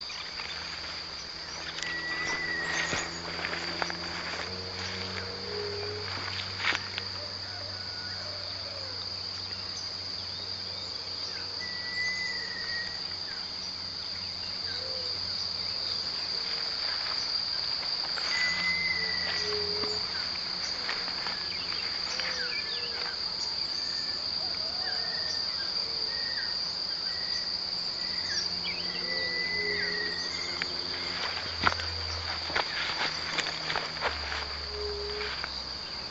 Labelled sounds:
Little Tinamou (Crypturellus soui)
- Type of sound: song
- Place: Puerto Ayacucho, Raudal Atures, Rio Orinoco, Amazonas, Venezuela
- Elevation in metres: 40
- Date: 2011-03-24 08:00